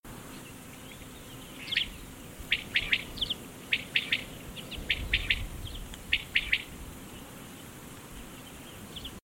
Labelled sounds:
Common Quail (Coturnix coturnix)
- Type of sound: call
- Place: Aberdeen Plain, Western District, Eastern Cape, South Africa
- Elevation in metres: 480
- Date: 2015-09-26 13:00
- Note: A single call of a Common Quail in grass between bushes and low trees in the Karoo in early Spring